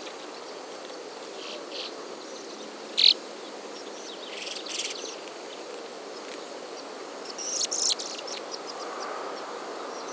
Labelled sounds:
White-rumped Swallow (Tachycineta leucorrhoa)